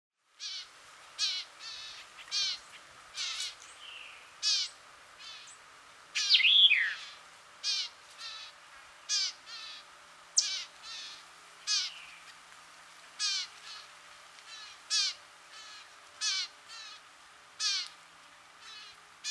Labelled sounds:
White-eyed Vireo (Vireo griseus)
- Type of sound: begging call, call, flight call, song
- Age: juvenile
- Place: Key Largo Dagny Johnson Hammock Botanical SP, Monroe County, Florida, United States
- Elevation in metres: 0
- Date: 2014-05-23 17:10
- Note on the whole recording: pair of begging juveniles following parent, faint chit call often in flight, parent sang and also called a little